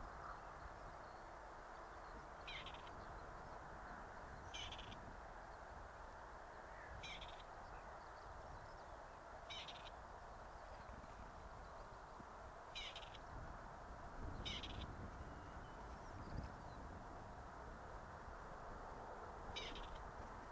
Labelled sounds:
Grey Partridge (Perdix perdix)
- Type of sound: song